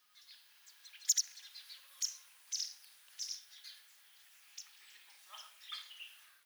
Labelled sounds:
White Wagtail (Motacilla alba)
- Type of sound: call
- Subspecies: alba
- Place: Dagana, Dagana, Saint-Louis, Senegal
- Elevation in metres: 10
- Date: 2018-01-05 08:00